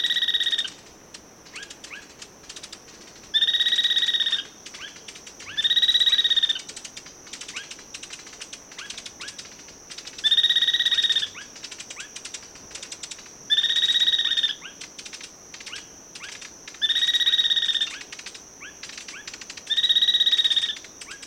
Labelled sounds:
Spillmann's Tapaculo (Scytalopus spillmanni)
- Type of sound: song